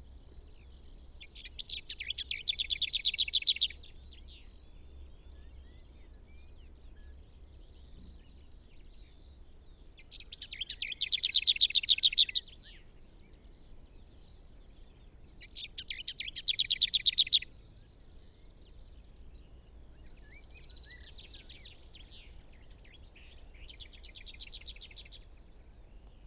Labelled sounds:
Lesser Whitethroat (Curruca curruca)
- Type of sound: song